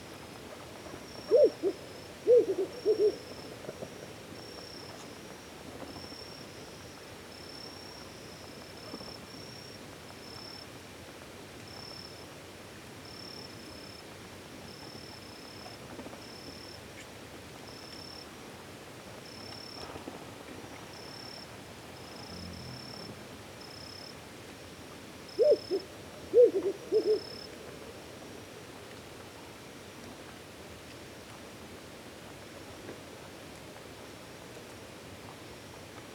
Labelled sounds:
African Wood Owl (Strix woodfordii)
- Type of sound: song